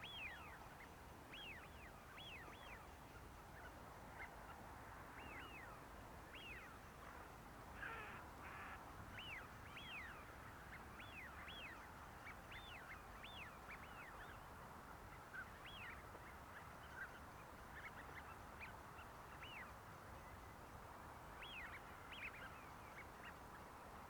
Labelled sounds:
Eurasian Wigeon (Mareca penelope)
- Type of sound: call